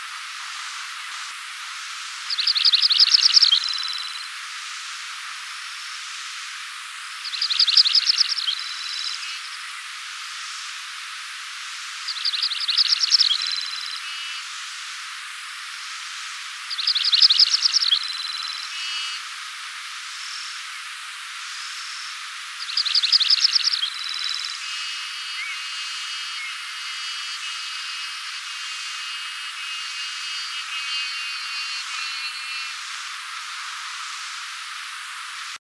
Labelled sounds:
Ochre-breasted Pipit (Anthus nattereri)
- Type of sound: song